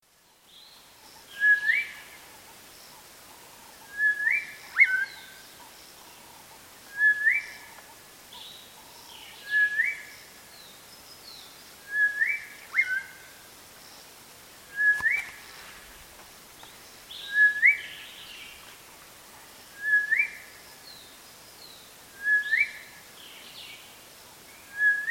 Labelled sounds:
Southern Boubou (Laniarius ferrugineus)
- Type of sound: call
- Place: Graaff-Reinet, Western District, Eastern Cape, South Africa
- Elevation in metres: 1000
- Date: 2019-10-20 08:30